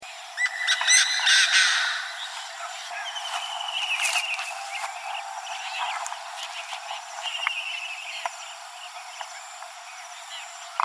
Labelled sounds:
Chinese Francolin (Francolinus pintadeanus)
- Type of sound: call
- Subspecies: pintadeanus
- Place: Wailuo, Zhanjiang Shi, Guangdong Sheng, China
- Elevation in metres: 0
- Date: 2014-05-21 06:30